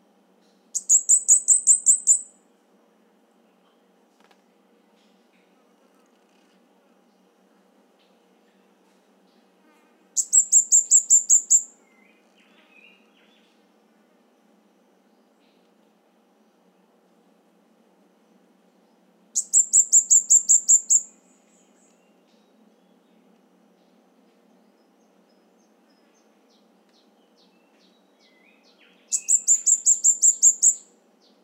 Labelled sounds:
Orange-bellied Flowerpecker (Dicaeum trigonostigma)
- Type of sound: song